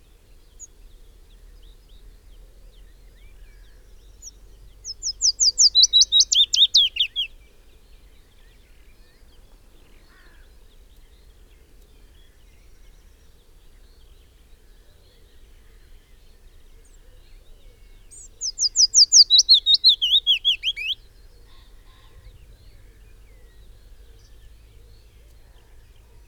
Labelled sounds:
Willow Warbler (Phylloscopus trochilus)